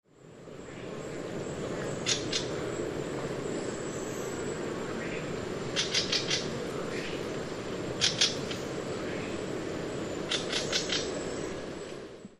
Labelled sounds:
Rarotonga Monarch (Pomarea dimidiata)
- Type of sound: call
- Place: Tengatangi, Atiu, Cook Islands, New Zealand
- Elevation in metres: 20
- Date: 2012-07-30 14:04